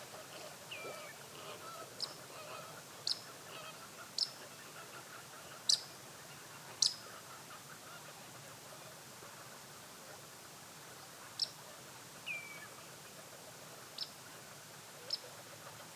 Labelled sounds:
Pied Kingfisher (Ceryle rudis)
- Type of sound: call